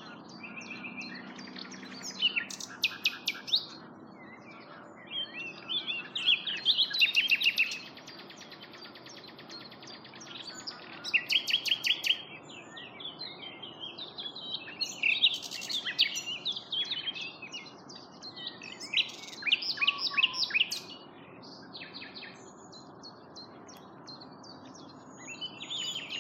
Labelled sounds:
Common Nightingale (Luscinia megarhynchos)
- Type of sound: song